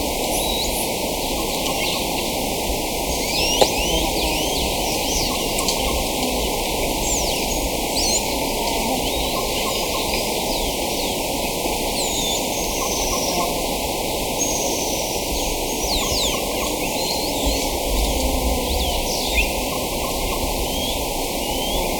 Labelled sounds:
Rock Martin (Ptyonoprogne fuligula)
- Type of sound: call
- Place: Suni camp, Chita Forest, southern Udzungwa Scarp, Tanzania
- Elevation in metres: 1502
- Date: 2019-07-15 14:51